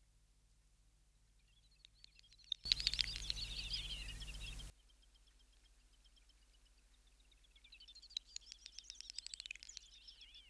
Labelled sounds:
Great Snipe (Gallinago media)